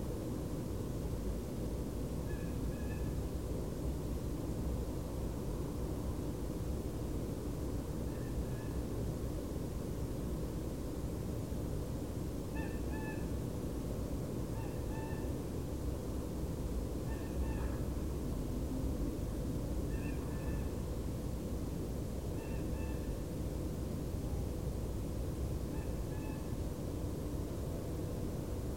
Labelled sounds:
Eurasian Coot (Fulica atra)
- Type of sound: flight call